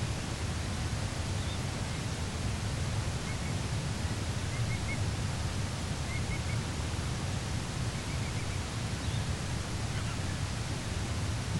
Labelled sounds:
Eurasian Whimbrel (Numenius phaeopus)
- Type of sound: nocturnal flight call